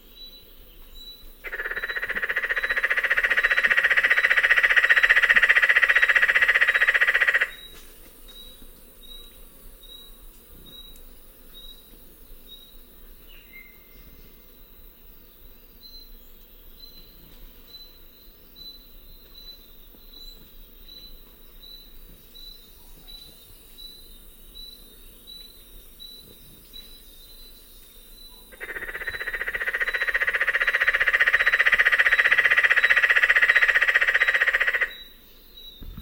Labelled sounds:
Red-fronted Coua (Coua reynaudii)
- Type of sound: call
- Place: Alaotra-Mangoro, Toamasina Province, Madagascar
- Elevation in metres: 1100
- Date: 2017-11-06 07:30